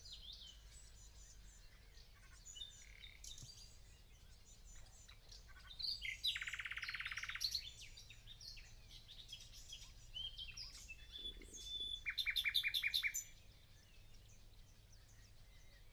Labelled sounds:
Common Nightingale (Luscinia megarhynchos)
- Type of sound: song